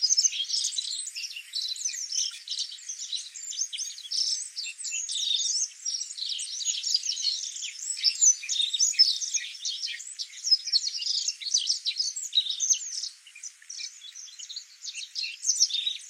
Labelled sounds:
Black-faced Bunting (Emberiza spodocephala)
- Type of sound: song